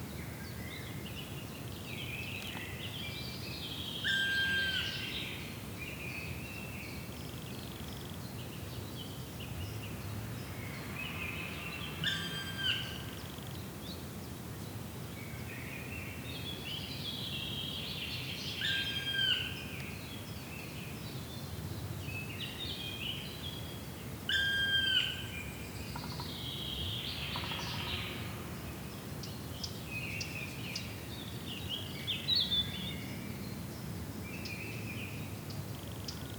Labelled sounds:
Black Woodpecker (Dryocopus martius)